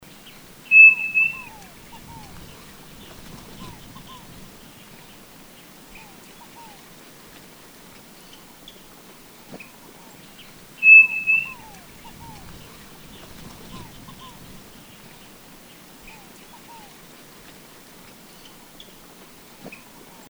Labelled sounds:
White-bellied Nothura (Nothura boraquira)
- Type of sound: canto
- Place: Fazenda Logradouro, Quixada-CE, Ceará, Brazil
- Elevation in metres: 190
- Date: 2017-01-28 07:35
- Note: remarks:2 indivíduos adultos; habitat:Caatinga; recorder:Sony PCM-M10; microphone:Sennheiser ME-066; volume setting:6.; weather:Nublado